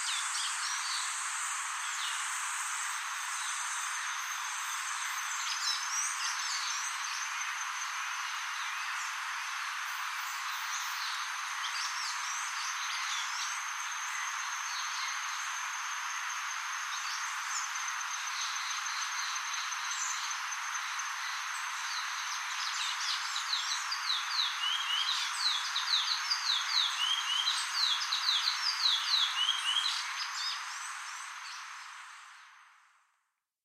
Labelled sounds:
Azure-shouldered Tanager (Thraupis cyanoptera)
- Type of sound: song